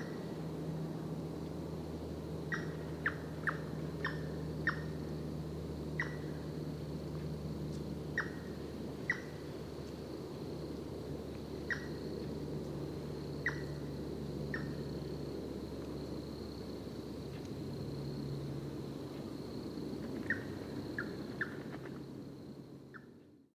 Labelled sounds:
Grey-headed Woodpecker (Picus canus)
- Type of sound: call